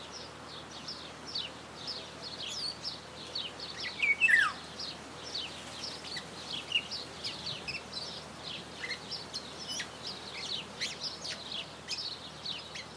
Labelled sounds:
Eurasian Golden Oriole (Oriolus oriolus)
- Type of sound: song